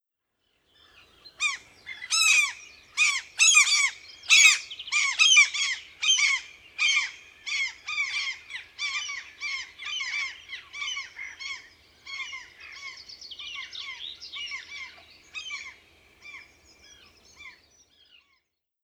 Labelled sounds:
Common Gull (Larus canus)
- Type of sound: flight call
- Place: Fårskäret, Nordmaling Municipality, Västerbottens län, Sweden
- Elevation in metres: 0
- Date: 2021-05-13 04:00